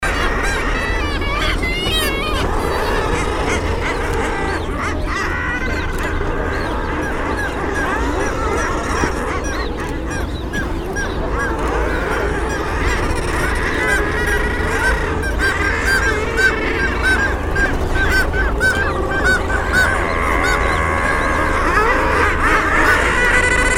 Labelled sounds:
Common Murre (Uria aalge)
- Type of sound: call
- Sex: female, male
- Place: Seahouses, Northumberland, England, United Kingdom
- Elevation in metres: 0
- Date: 2012-05-28 11:35
- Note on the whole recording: Guillemot colony atmosphere ... open mics on a fur covered table tennis bat used as a baffle ... people ... boats ... etc